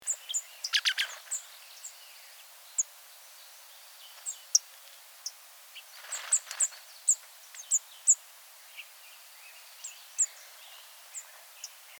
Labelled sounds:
Yellow-eyed Junco (Junco phaeonotus)
- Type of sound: call
- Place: Barfoot Junction, Cochise Co., Arizona, United States
- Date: 2009-05-20 08:40
- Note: various calls given during an antagonistic encounter